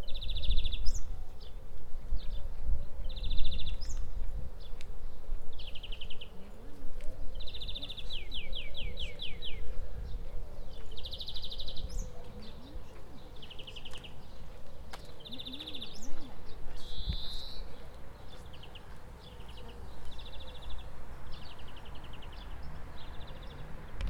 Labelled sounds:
European Greenfinch (Chloris chloris)
- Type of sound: song